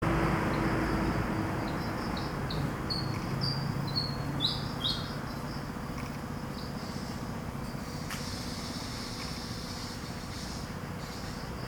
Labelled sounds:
Philippine Pied Fantail (Rhipidura nigritorquis)
- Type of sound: song
- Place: Puerto Galera, Oriental Mindoro, MIMAROPA, Philippines
- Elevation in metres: 340
- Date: 2016-10-14 08:00